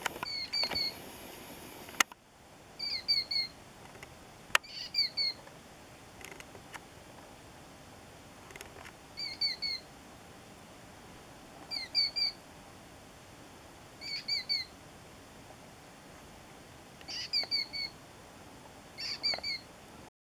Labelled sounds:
Paramillo Tapaculo (Scytalopus canus)
- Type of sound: song